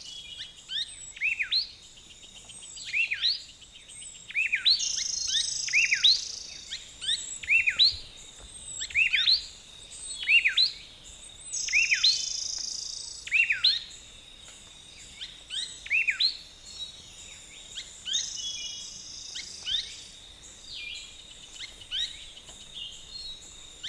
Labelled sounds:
Grey-breasted Wood Wren (Henicorhina leucophrys)